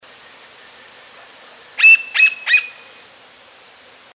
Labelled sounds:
Ochre-backed Woodpecker (Celeus ochraceus)
- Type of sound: song
- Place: Caseara, Tocantins, Brazil
- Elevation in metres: 190
- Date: 1999-08-28 7:30
- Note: DCB 266-13A